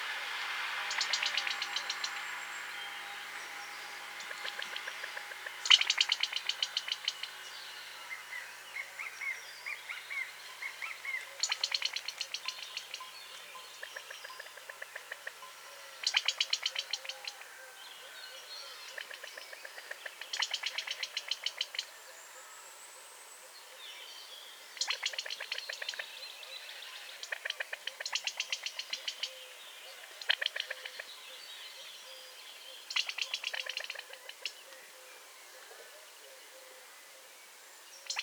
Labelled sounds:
California Quail (Callipepla californica)
- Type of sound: call
- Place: Aghione, Haute-Corse, Corse, France
- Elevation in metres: 70
- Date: 2019-04-07 06:30